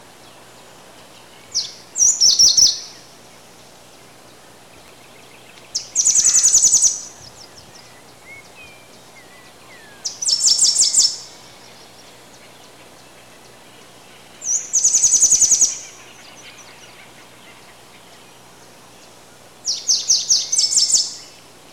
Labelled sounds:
Rufous-capped Brushfinch (Atlapetes pileatus)
- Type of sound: song
- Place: Cola de Caballo area, Nuevo Leon, Mexico
- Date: 2000-05-29 10:00
- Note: ID certainty 100%. (Archiv. tape 101 side A track 34 seq. B)